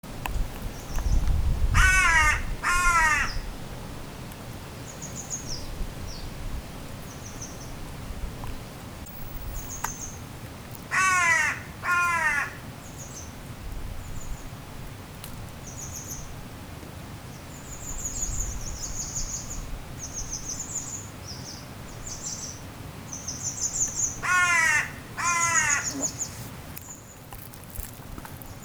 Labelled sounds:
Carrion Crow (Corvus corone)
- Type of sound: call
- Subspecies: orientalis
- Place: Zhualy District, Jambyl Province, Kazakhstan
- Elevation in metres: 2100
- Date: 2014-05-14 12:00